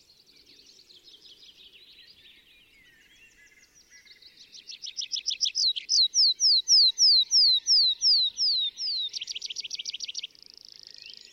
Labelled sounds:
Tree Pipit (Anthus trivialis)
- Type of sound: song